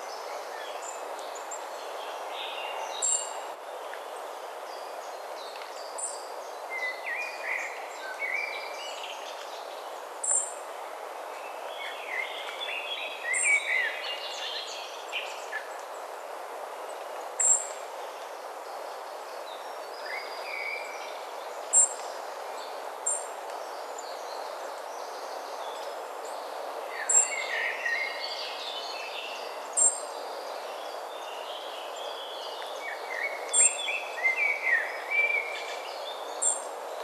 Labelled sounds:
Eurasian Treecreeper (Certhia familiaris)